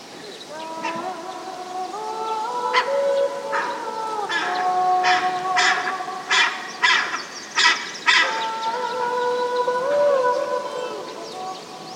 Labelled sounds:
Brown Eared Pheasant (Crossoptilon mantchuricum)
- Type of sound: call
- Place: Xuanzhong Si (Temple), Jiaocheng, Shanxi Province, China
- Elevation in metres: 1000
- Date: 2017-05-15 10:30